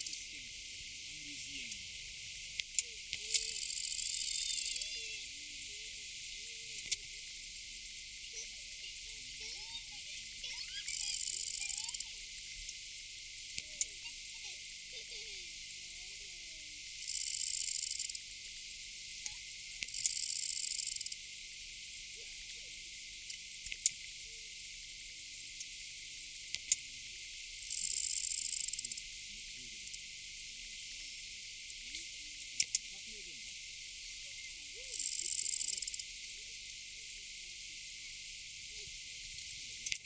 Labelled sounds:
Long-winged Conehead (Conocephalus fuscus)
- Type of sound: calling song